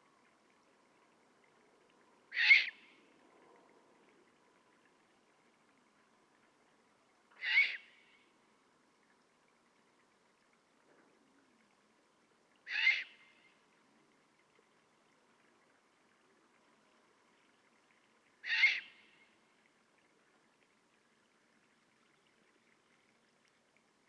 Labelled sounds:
Eurasian Eagle-Owl (Bubo bubo)
- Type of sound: begging call